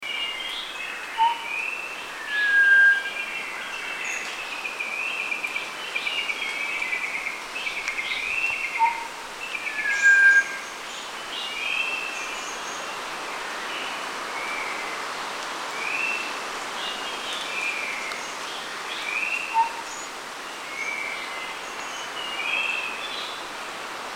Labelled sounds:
Black-fronted Bushshrike (Chlorophoneus nigrifrons)
- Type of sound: song
- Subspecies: nigrifrons
- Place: Chowo Forest patch, Nyika NP, Malawi
- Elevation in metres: 2200
- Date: 2015-12-01 06:58
- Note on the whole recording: Probably same bird as XC364790, XC364792